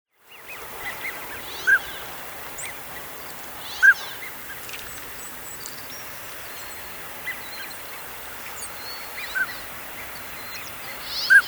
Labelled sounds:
Northern Pintail (Anas acuta)
- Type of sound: call
- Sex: male
- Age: adult
- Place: Tijuana Slough NWR, trail from south end of 5th street, Imperial Beach, California, United States
- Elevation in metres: 0
- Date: 2021-02-12 08:31
- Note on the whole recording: several males calling